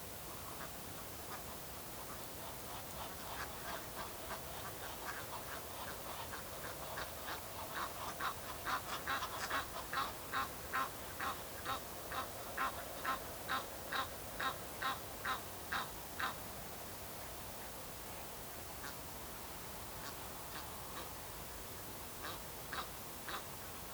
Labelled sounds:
Egyptian Goose (Alopochen aegyptiaca)
- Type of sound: call
- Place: Suedsee, Laupheim, Biberach, Tübingen, Baden-Württemberg, Germany
- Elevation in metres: 500
- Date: 2023-09-15 23:15